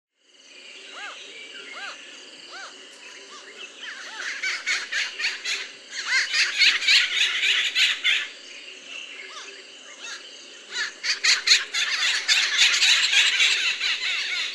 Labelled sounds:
Hartlaub's Babbler (Turdoides hartlaubii)
- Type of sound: call
- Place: Shakawe River Lodge area, Botswana
- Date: 2016-11-20 6:00